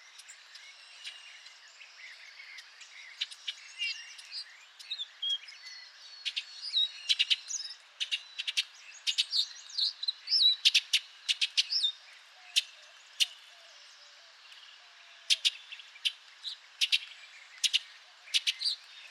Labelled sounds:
Orchard Oriole (Icterus spurius)